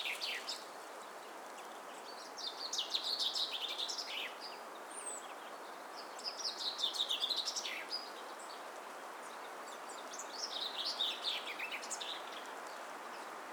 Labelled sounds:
Common Chaffinch (Fringilla coelebs)
- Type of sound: song